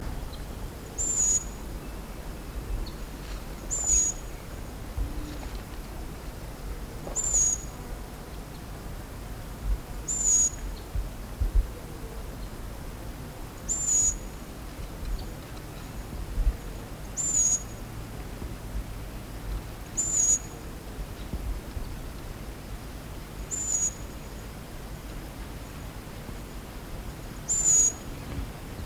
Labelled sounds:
Ashy Flowerpecker (Dicaeum vulneratum)
- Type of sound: call
- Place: Ambon: Tulehu Ayepennis, the hot springs, Indonesia
- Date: 1998-03-06